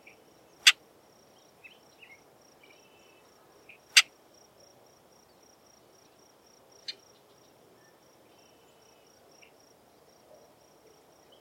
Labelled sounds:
Brewer's Blackbird (Euphagus cyanocephalus)